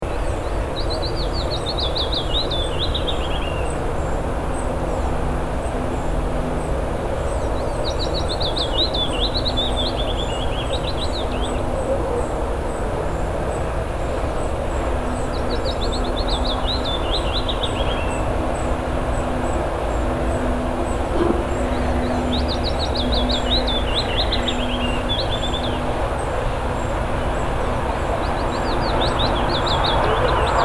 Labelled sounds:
Willow Warbler (Phylloscopus trochilus)
- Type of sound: song
- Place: Vogelplas Starrevaart, Leidschendam, ZH, Netherlands
- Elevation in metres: 0
- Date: 2010-06-05 16:30